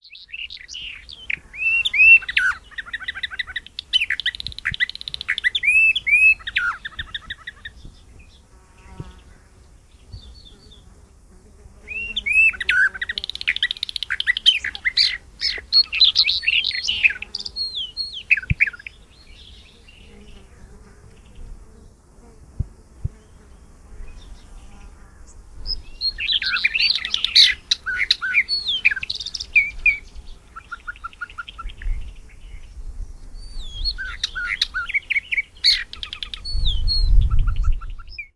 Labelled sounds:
Eastern Orphean Warbler (Curruca crassirostris)
- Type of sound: song
- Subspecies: jerdoni
- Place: Aman Kutan, Kashkadarya Province, Uzbekistan
- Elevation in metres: 1600
- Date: 2015-05-25 09:30